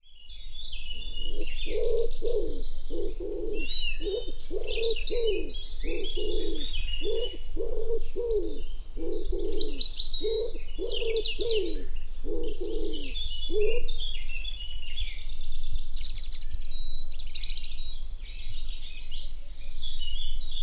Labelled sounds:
Common Wood Pigeon (Columba palumbus)
- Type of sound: song
- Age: adult
- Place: Tierra de Tábara (near Escober de Tábara), Zamora, Castilla y León, Spain
- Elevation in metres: 800
- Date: 2023-05-23 7:00
- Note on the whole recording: Singing in a Q. pyrenaica